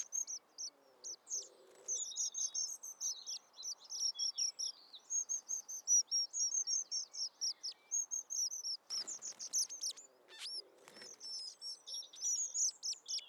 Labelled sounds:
Long-tailed Tit (Aegithalos caudatus)